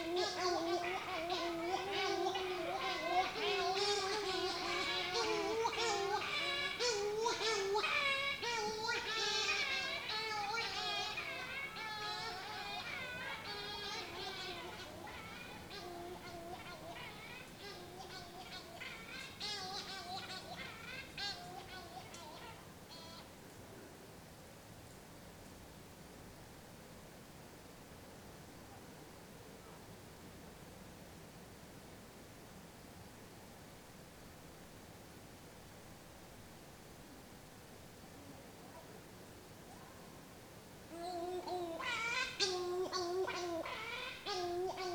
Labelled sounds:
Cory's Shearwater (Calonectris borealis)
- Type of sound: song